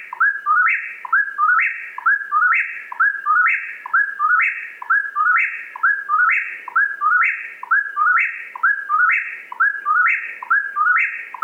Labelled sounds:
Eastern Whip-poor-will (Antrostomus vociferus)
- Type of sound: song